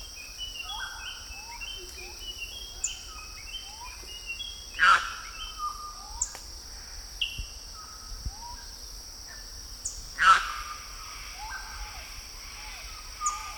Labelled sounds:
Trumpet Manucode (Phonygammus keraudrenii)